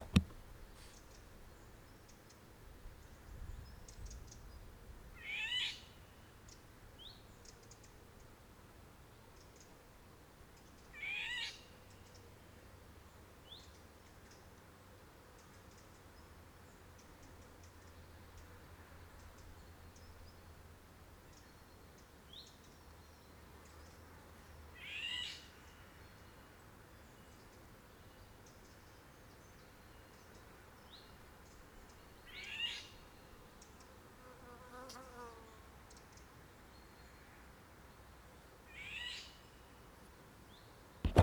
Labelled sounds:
Eurasian Golden Oriole (Oriolus oriolus)
- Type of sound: call
- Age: adult
- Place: Arrondissement de Fougères-Vitré (near Val-Couesnon), Ille-et-Vilaine, Brittany, France
- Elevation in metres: 10
- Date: 2020-05-30 10:00